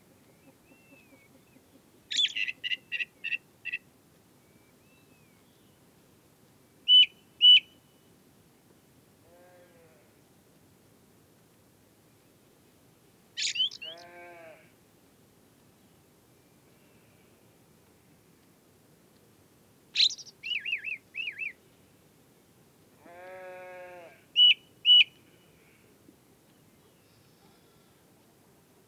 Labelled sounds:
Ring Ouzel (Turdus torquatus)
- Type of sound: song